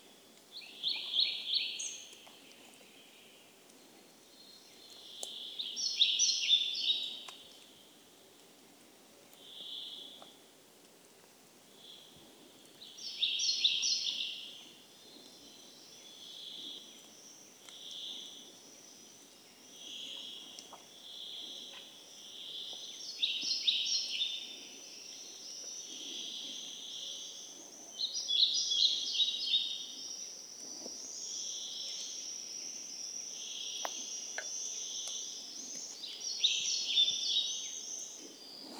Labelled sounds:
European Pied Flycatcher (Ficedula hypoleuca)
- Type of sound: song
- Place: Vsevolodo-Blagodatskoye, Gorod Severoural'sk, Sverdlovskaya oblast', Russian Federation
- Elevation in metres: 180
- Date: 2018-06-08 07:00